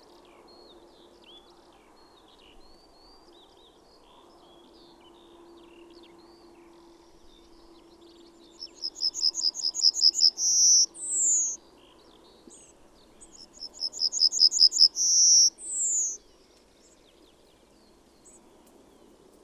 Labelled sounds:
Yellowhammer (Emberiza citrinella)
- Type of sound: song